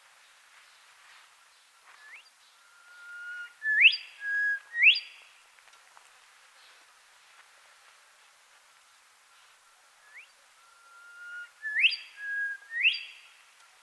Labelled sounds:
Gilbert's Whistler (Pachycephala inornata)
- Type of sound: song